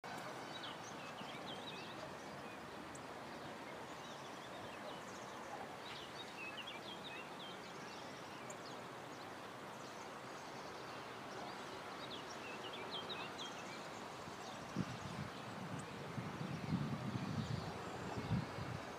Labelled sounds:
Little Bunting (Emberiza pusilla)
- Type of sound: call
- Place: Entella river, Lavagna (GE), Italy
- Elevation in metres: 10
- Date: 2018-05-01 12:00
- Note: Calls from a bird foraging in a field